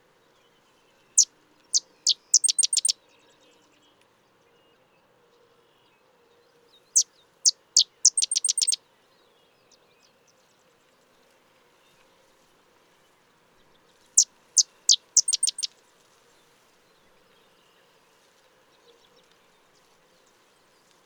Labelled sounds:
Sedge Wren (Cistothorus stellaris)